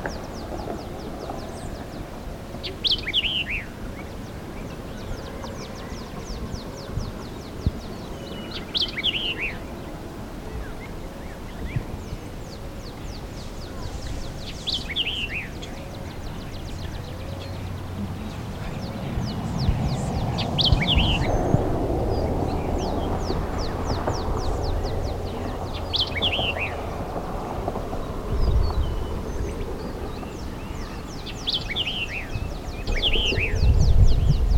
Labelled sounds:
White-eyed Vireo (Vireo griseus)
- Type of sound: song